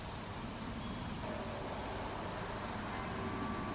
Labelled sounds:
Common Reed Bunting (Emberiza schoeniclus)
- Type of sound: nocturnal flight call
- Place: Hasselt, Zwartewaterland, Overijssel, Netherlands
- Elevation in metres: 0
- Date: 2019-11-09 05:30